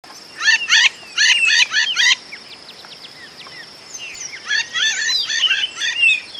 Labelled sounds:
Red-shouldered Macaw (Diopsittaca nobilis)
- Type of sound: song
- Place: Piscicultura - Goiânia, Goiânia, Goiás, Brazil
- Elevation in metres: 700
- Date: 2018-10-17 5:53